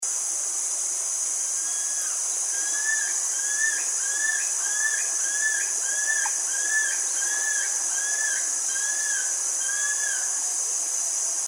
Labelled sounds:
Long-billed Woodcreeper (Nasica longirostris)
- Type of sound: song
- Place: Finca El Gomo/ Vd Samaritana - Piamonte, Cauca, Colombia
- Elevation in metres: 260
- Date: 2021-05-22 17:30